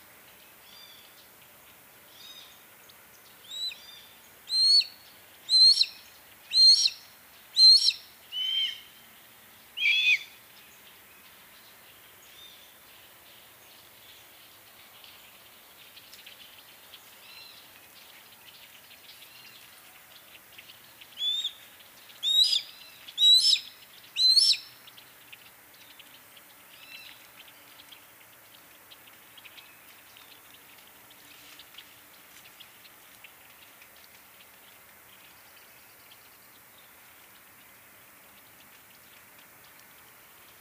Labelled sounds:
Harris's Hawk (Parabuteo unicinctus)
- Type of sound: call